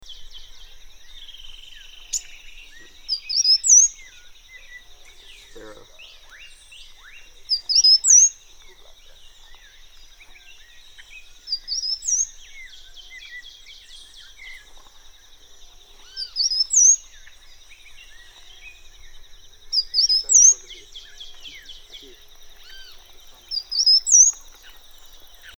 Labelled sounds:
Cabanis's Wren (Cantorchilus modestus)
- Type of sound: song
- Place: Eco Finca Luna del Puente, Santa Cruz de Yojoa, Departamento de Cortés, Honduras
- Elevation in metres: 650
- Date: 2019-07-04 07:07